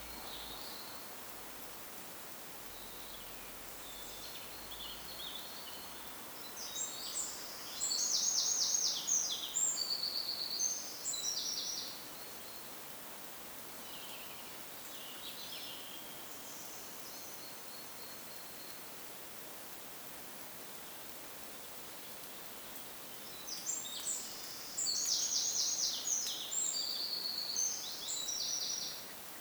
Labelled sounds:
Eurasian Wren (Troglodytes troglodytes)
- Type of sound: song